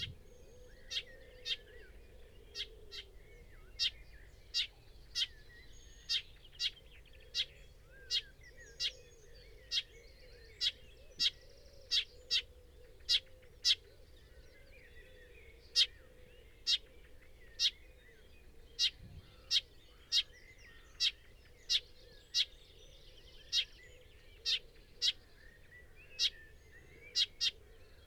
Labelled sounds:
Eurasian Tree Sparrow (Passer montanus)